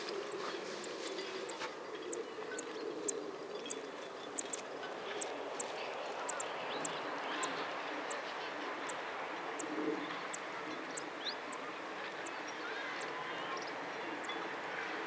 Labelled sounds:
Cirl Bunting (Emberiza cirlus)
- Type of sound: flight call, two types of calls
- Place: Lège-Cap-Ferret, Gironde, Nouvelle-Aquitaine, France
- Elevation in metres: 10
- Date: 2019-10-20 09:00